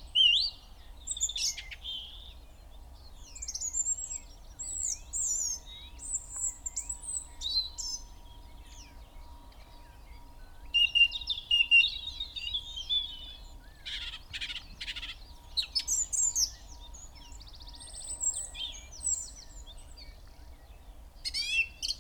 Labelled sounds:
Song Thrush (Turdus philomelos)
- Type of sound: song